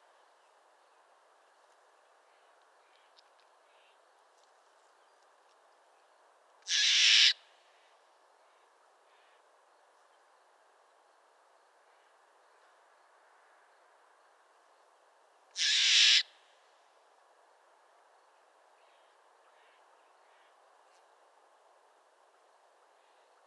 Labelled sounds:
Steller's Jay (Cyanocitta stelleri)
- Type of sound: call